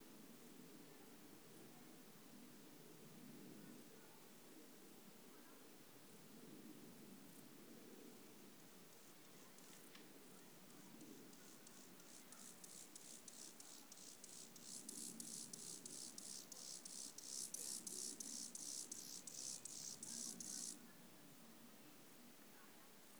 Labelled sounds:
Chorthippus mollis
- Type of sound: calling song
- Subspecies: ignifer
- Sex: male
- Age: adult
- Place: Tessin, Monte Generoso, Switzerland
- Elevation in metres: 1300
- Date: 1990-09-08
- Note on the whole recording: Filename: 0391.wav; light: sunshine; tape: UX-Pro60; tape no.: SO8/90:167-203